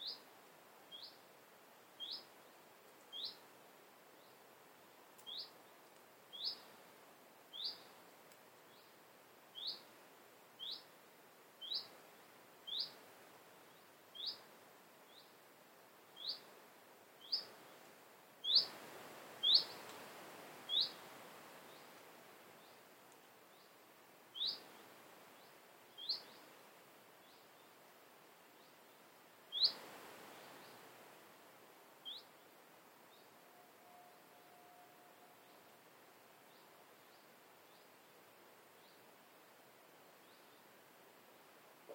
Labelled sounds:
Common Chiffchaff (Phylloscopus collybita)
- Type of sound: call